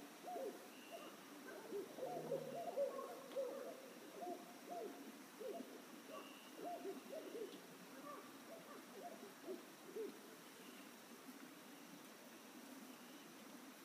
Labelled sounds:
Fulvous Owl (Strix fulvescens)